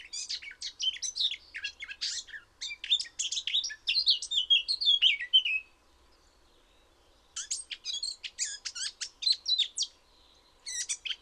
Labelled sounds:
Eurasian Blackcap (Sylvia atricapilla)
- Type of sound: song